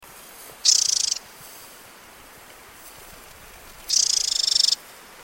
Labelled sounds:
Dusky Sunbird (Cinnyris fuscus)
- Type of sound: song
- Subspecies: fuscus
- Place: Spitzkoppe, Namibia
- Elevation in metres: 1100
- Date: 2009-11-13 7:07